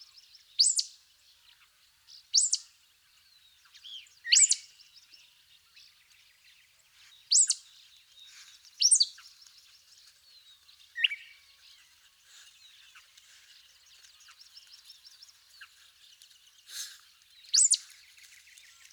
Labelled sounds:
Bridled Sparrow (Peucaea mystacalis)
- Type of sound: song
- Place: San Pablo Etla, San Pablo Etla, Oaxaca, Mexico
- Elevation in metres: 1600
- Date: 2022-06-22 09:48